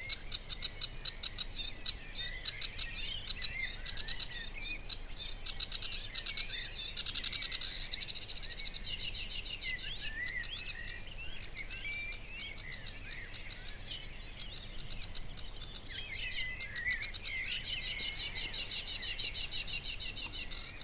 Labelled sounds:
Sedge Warbler (Acrocephalus schoenobaenus)
- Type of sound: song